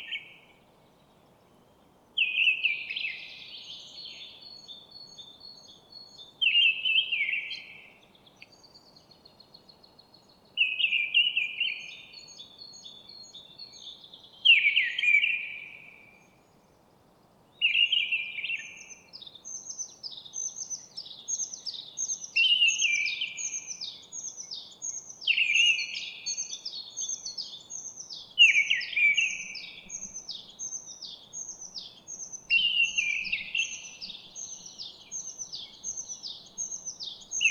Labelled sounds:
Mistle Thrush (Turdus viscivorus)
- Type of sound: song